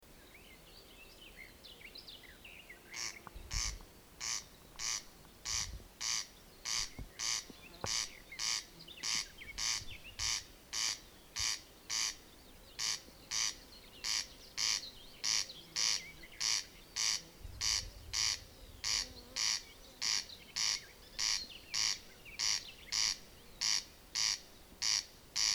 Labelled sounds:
Corn Crake (Crex crex)
- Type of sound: song
- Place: Hållen, Ledskärsområdet, Uppland, Sweden
- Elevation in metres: 40
- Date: 2010-07-17 5:00